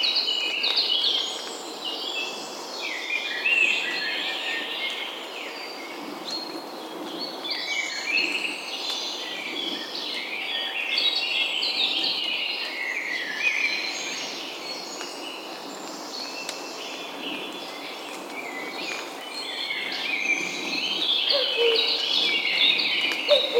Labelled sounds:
Common Cuckoo (Cuculus canorus)
- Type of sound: song